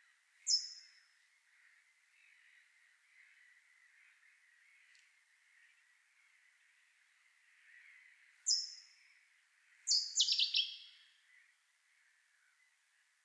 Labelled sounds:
Cetti's Warbler (Cettia cetti)
- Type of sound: Night song